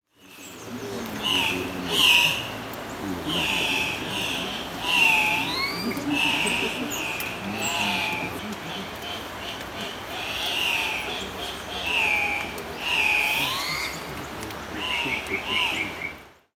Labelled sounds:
Andean Cock-of-the-rock (Rupicola peruvianus)
- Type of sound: song, lek display
- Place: REFUGIO PAZ DE LAS AVES, Metropolitan District of Quito, Pichincha, Ecuador
- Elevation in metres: 1900
- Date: 2019-01-15 07:00